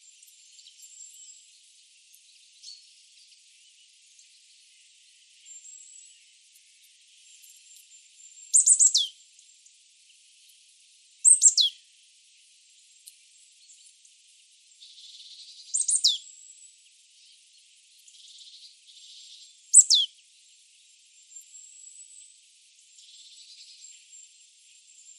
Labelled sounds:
Marsh Tit (Poecile palustris)
- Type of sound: call